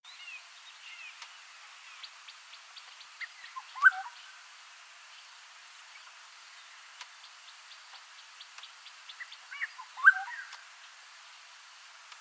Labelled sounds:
Black-headed Oriole (Oriolus larvatus)
- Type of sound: call
- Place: Grahamstown, Western District, Eastern Cape, South Africa
- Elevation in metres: 600
- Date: 2016-01-09 10:00
- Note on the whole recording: Bird seen calling from Acacia thicket